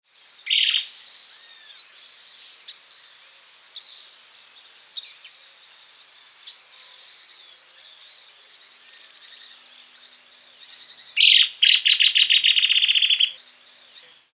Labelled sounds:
Narrow-billed Woodcreeper (Lepidocolaptes angustirostris)
- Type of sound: song
- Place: El Relincho, Ecilda Paulier, San Jose, Uruguay
- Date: 2004-01-20